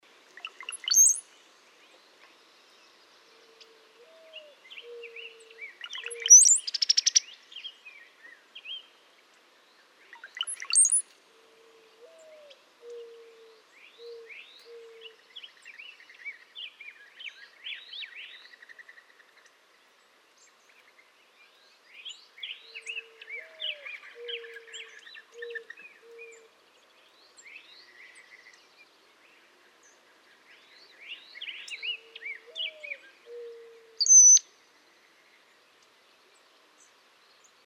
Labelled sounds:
Brown-headed Cowbird (Molothrus ater)
- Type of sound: call, song
- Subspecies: obscurus
- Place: Portal, Arizona, United States
- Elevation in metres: 1400
- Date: 2015-05-04 09:04
- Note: male courting a female